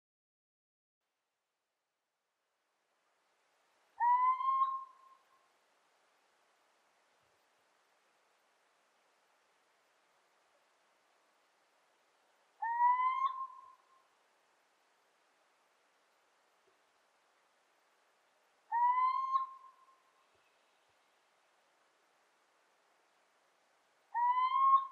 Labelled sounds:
Little Owl (Athene noctua)
- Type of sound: flight call
- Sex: female, male
- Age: adult
- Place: Vitrac-Saint-Vincent, Charente, Nouvelle-Aquitaine, France
- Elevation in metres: 150
- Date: 2021-02-17 18:30
- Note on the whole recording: Zoom H4n mics. Low cut and Noise Reduction. One Little Owl is calling from the church where they live, then another one answers and join her. Known breeding in the bell tower of the village